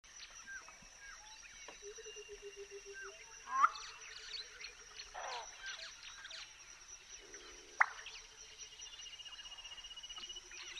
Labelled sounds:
Black-bellied Bustard (Lissotis melanogaster)
- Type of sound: call
- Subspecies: melanogaster
- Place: Lake Mburo National Park, Uganda
- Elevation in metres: 1255
- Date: 2015-09-10 07:55